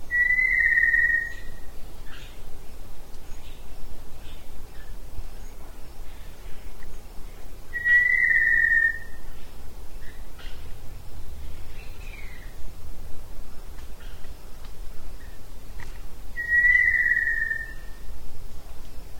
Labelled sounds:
Little Tinamou (Crypturellus soui)
- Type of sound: song